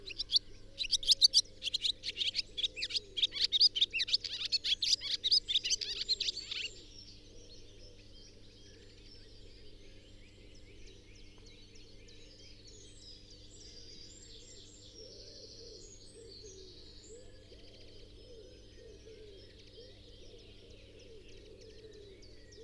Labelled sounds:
Barn Swallow (Hirundo rustica)
- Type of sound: song
- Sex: male
- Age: adult
- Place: Ryedale District (near Helperthorpe), North Yorkshire, England, United Kingdom
- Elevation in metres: 80
- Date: 2022-05-17 05:23
- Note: Swallow song ... not edited ... background noise